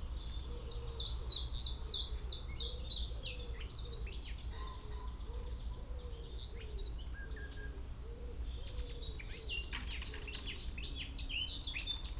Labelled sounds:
Common Chiffchaff (Phylloscopus collybita)
- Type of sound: song